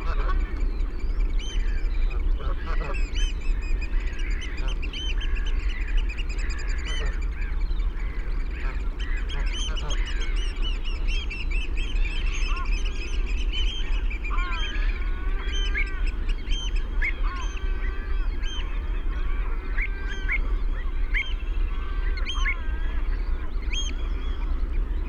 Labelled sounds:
Canada Goose (Branta canadensis)
- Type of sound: call